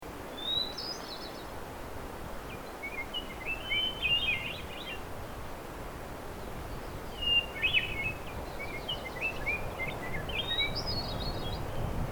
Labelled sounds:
Hermit Thrush (Catharus guttatus)
- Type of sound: song
- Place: South Fork Road, Portal, Arizona, United States
- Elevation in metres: 1600
- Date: 2017-05-13 11:36
- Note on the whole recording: Hermit Thrush being joined in song by Scott's Oriole. This was in a stretch of So. Fork where water is above-ground and riparian foliage is especially lush